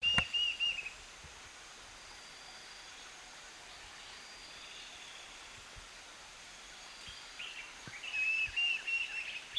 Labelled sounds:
Diederik Cuckoo (Chrysococcyx caprius)
- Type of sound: song
- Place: Kouman Taingui, Dalaba, Guinea
- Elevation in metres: 1100
- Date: 2022-05-23 07:30